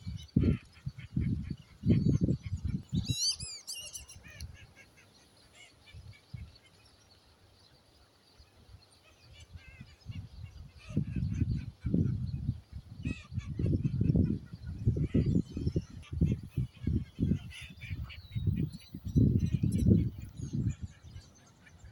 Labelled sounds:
Blue-winged Teal (Spatula discors)
- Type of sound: song
- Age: adult
- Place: Royal Decameron Golf Course, Coclé Province, Panama
- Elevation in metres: 20
- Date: 2022-02-28 16:04
- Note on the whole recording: Many hundreds of Blue-winged Teal in a pond on the golf course on this windy day. The ducks were nervous, so I couldn't get close. Best song here at 0:22